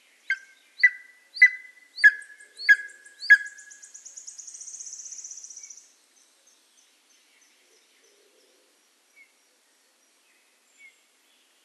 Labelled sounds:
Greater Spotted Eagle (Clanga clanga)
- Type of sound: call